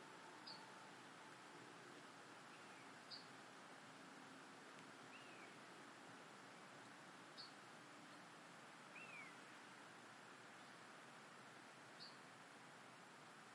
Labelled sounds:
Common Buzzard (Buteo buteo)
- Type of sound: flight call